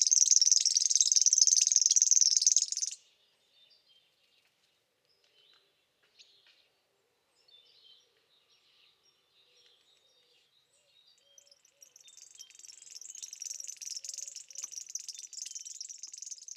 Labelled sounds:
Common Grasshopper Warbler (Locustella naevia)